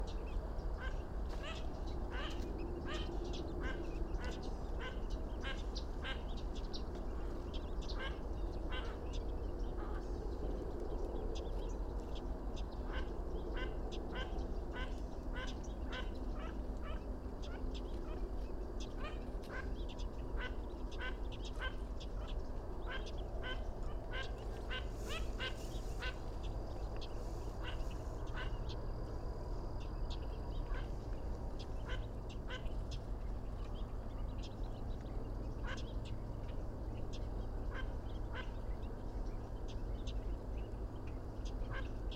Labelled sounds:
Cinnamon Teal (Spatula cyanoptera)
- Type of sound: call
- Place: Topolobampo, Ahome, Sinaloa, Mexico
- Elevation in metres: 0
- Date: 2020-01-13 09:30